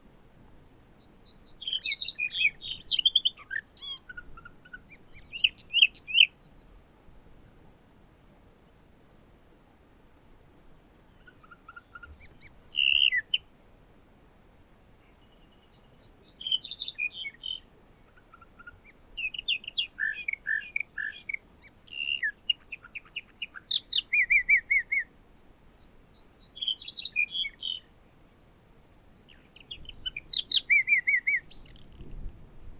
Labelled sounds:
Eastern Orphean Warbler (Curruca crassirostris)
- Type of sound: song